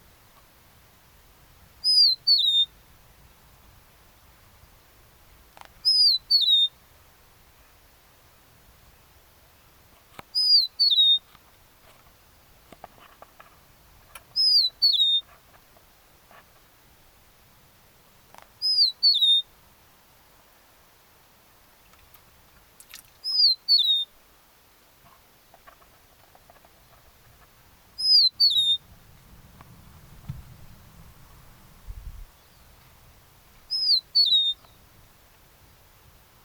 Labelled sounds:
Rufous-naped Lark (Mirafra africana)
- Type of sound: call